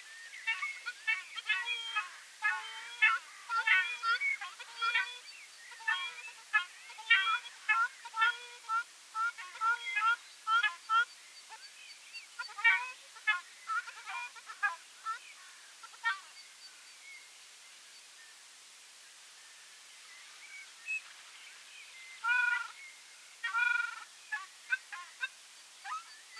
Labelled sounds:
Ruddy Shelduck (Tadorna ferruginea)
- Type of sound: call